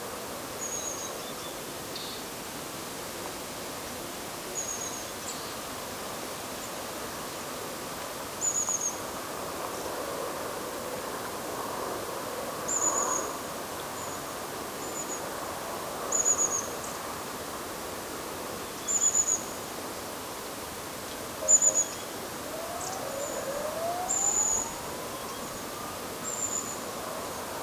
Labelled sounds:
Long-tailed Tit (Aegithalos caudatus)
- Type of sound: call